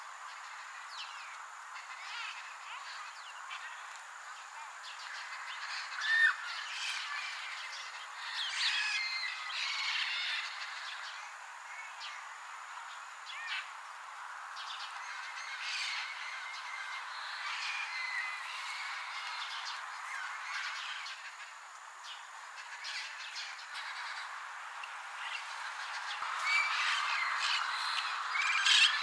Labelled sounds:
Red-crowned Amazon (Amazona viridigenalis)
- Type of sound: call
- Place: Cable Solutions of Texas (near Harlingen), Cameron County, Texas, United States
- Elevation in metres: 10
- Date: 2015-12-29 20:00